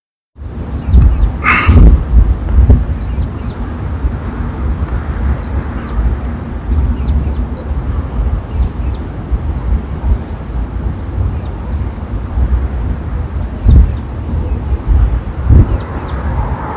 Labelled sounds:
Orange-breasted Sunbird (Anthobaphes violacea)
- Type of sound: call
- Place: Steenbras NR--Danie Miller Hiking Trail, South Africa
- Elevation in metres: 120
- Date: 2021-06-09 10:00